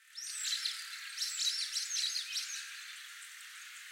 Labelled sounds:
Sulphur-bellied Flycatcher (Myiodynastes luteiventris)
- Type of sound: call
- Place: Guanacaste, Costa Rica
- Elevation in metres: 10
- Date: 2015-03-28 06:00